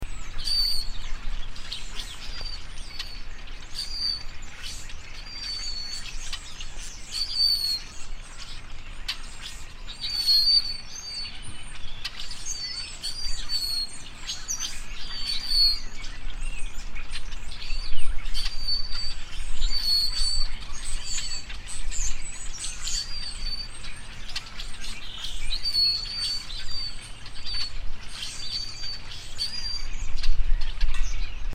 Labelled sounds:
Brewer's Blackbird (Euphagus cyanocephalus)
- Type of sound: call, song
- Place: Martindale Flats, Central Saanich, Vancouver Island, BC, Canada
- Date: 2012-10-13 13:59